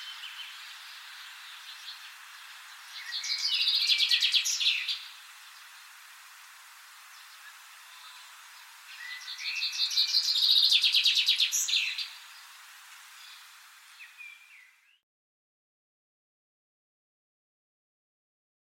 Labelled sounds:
Common Chaffinch (Fringilla coelebs)